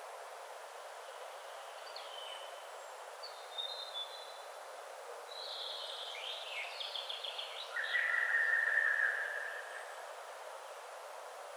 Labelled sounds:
Common Chaffinch (Fringilla coelebs)